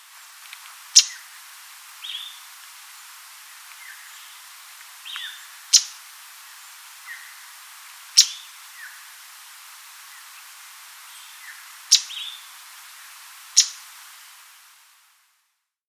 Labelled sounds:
Black-backed Puffback (Dryoscopus cubla)
- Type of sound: call
- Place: Port Alfred, Eastern Cape, South Africa
- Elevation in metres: 0
- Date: 2016-07-07 09:32